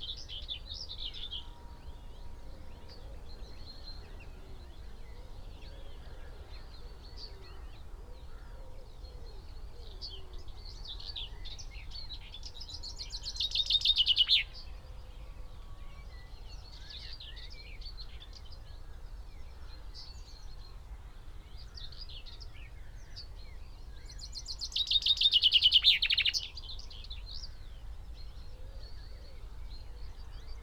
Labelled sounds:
Common Chiffchaff (Phylloscopus collybita)